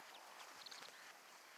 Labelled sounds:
Lapland Longspur (Calcarius lapponicus)
- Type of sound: flight call
- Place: De Cocksdorp, Texel, North Holland, Netherlands
- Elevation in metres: 0
- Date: 2016-11-13 10:31